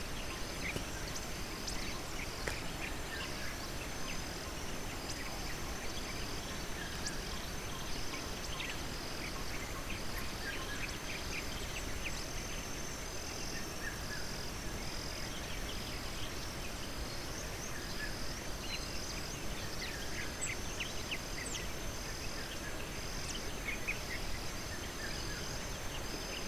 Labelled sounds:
Dusky Twinspot (Euschistospiza cinereovinacea)
- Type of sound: call
- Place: Bufumbira (near Kanaba), Wilaya ya Kisoro, Mkoa wa Magharibi, Uganda
- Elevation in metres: 2300
- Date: 2005-11-21 14:00
- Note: No modification. In farmland outside Echuya Forest Reserve, but no exact coordinates